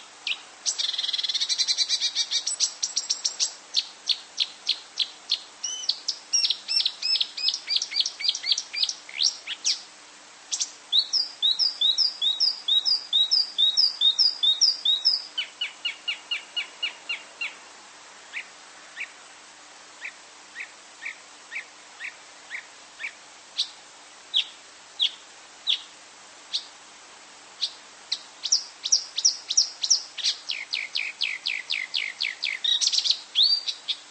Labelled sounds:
Marsh Warbler (Acrocephalus palustris)
- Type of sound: song